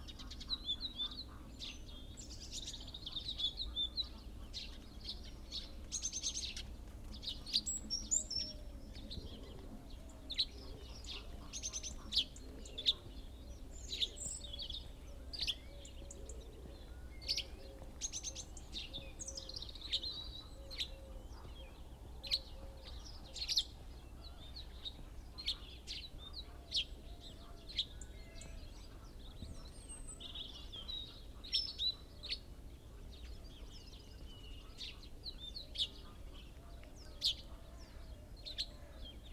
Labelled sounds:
Great Tit (Parus major)
- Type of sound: call